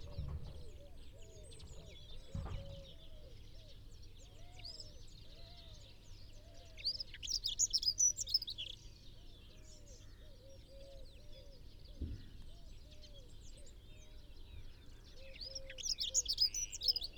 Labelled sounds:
Dunnock (Prunella modularis)
- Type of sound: song